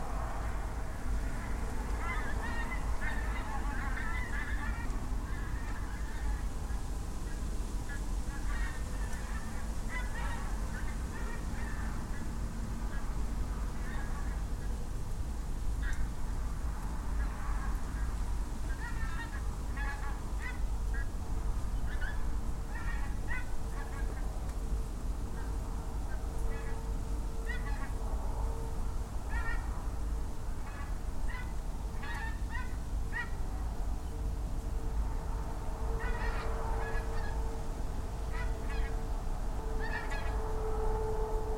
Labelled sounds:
Pink-footed Goose (Anser brachyrhynchus)
- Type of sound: nocturnal flight call
- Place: Jarrow, County Durham, Great Britain, United Kingdom
- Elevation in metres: 30
- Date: 2020-09-24 02:51